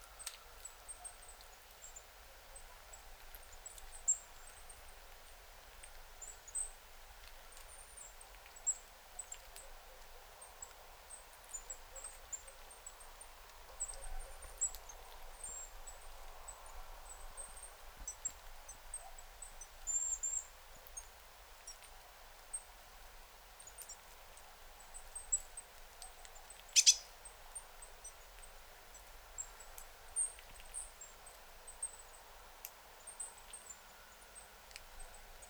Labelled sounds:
Goldcrest (Regulus regulus)
- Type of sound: call